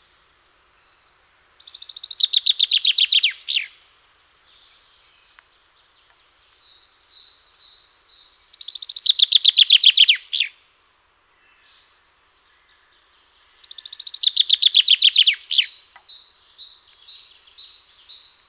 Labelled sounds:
Common Chaffinch (Fringilla coelebs)
- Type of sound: song